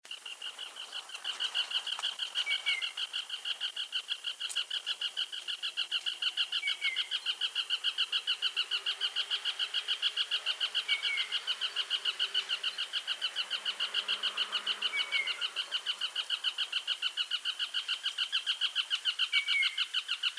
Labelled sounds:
Diademed Tapaculo (Scytalopus schulenbergi)
- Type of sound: song
- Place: Nor Yungas, La Paz Department, Bolivia
- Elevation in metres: 3200
- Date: 2001-09-17 13:00
- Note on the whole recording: Extended song in response to playback from a bird (probably the same one as in XC145029) in understory (unseen at time of recording, but seen well afterword with playback) of dense vegetation in temperate cloud forest. Topotypical